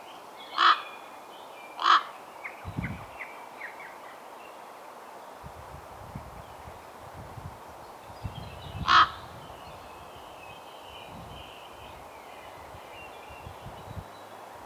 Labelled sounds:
Northern Raven (Corvus corax)